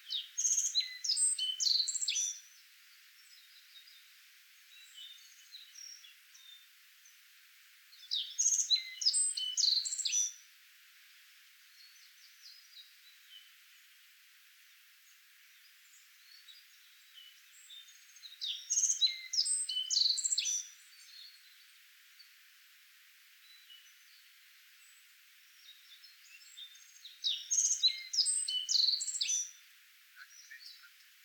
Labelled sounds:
Black-faced Bunting (Emberiza spodocephala)
- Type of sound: song